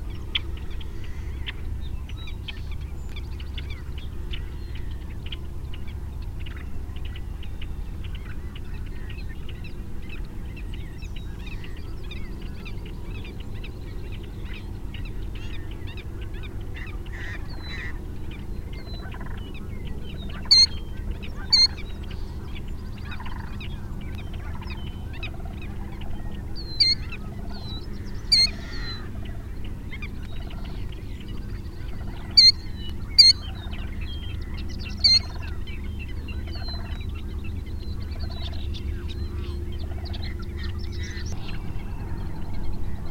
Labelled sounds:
Killdeer (Charadrius vociferus)
- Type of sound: call